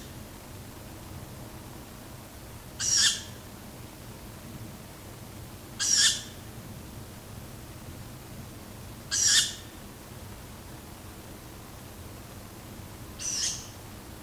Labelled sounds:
Tawny Owl (Strix aluco)
- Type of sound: begging call